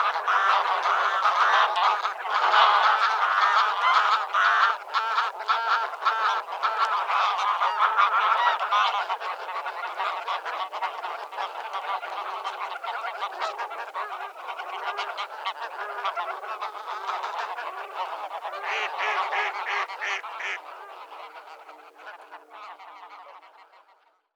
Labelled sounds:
Greylag Goose (Anser anser)